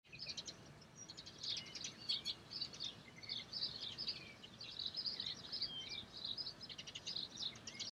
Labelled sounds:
Eurasian Tree Sparrow (Passer montanus)
- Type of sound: song
- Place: Locarno, Locarno, Ticino, Switzerland
- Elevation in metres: 200
- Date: 2017-05-31 09:00